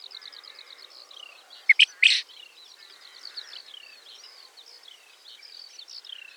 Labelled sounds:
Japanese Quail (Coturnix japonica)
- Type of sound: song
- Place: Kabansky District, Buryatiya Republits, Russian Federation
- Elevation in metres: 460
- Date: 2019-06-22 05:00